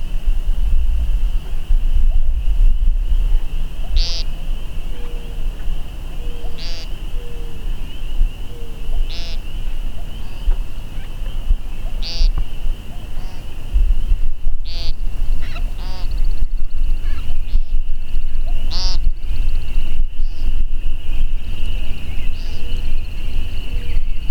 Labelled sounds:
American Woodcock (Scolopax minor)